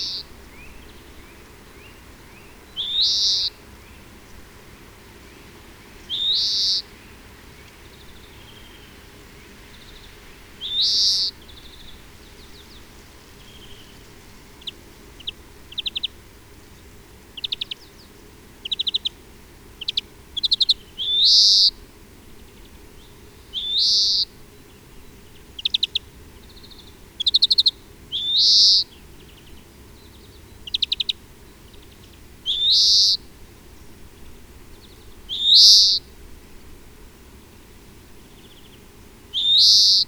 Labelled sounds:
European Greenfinch (Chloris chloris)
- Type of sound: song